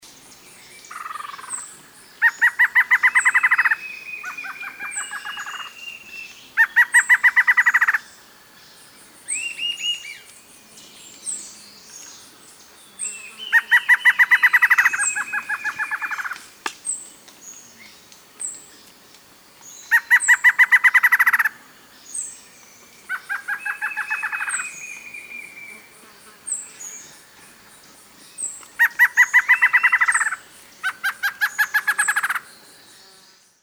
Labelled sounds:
Planalto Slaty Antshrike (Thamnophilus pelzelni)
- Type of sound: song
- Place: Lençois, Bahia. Road to Remanso, Brazil
- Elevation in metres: 400
- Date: 2001-11-20 05:36
- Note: Same pair as recorded in XC321703. Call A and song. Classification as in our DVD-ROM 'Birds of Brazil' Humid forest